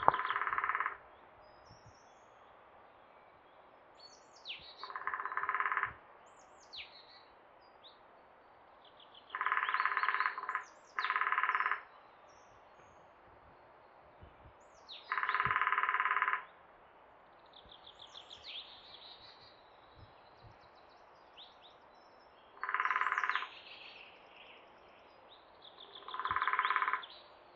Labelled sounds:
Lesser Spotted Woodpecker (Dryobates minor)
- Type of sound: drumming